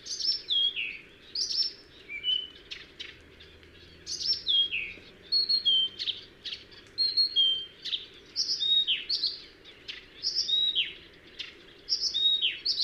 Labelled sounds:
Blyth's Reed Warbler (Acrocephalus dumetorum)
- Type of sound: song